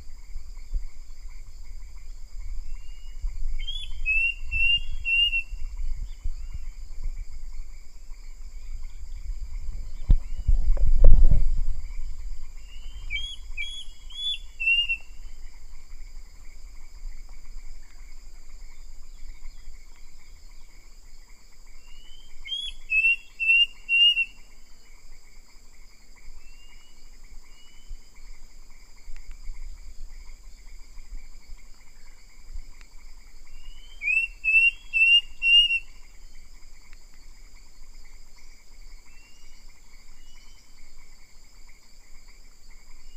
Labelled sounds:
Striped Cuckoo (Tapera naevia)
- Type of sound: song